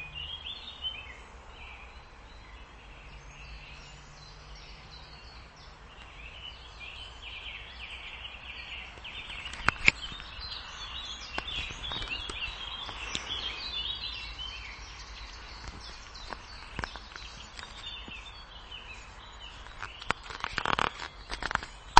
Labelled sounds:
Eurasian Blackcap (Sylvia atricapilla)
- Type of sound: song